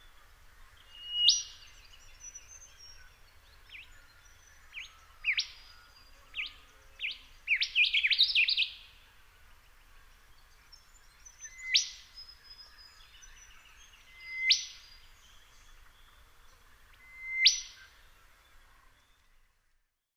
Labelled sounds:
Rufous Whistler (Pachycephala rufiventris)
- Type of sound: song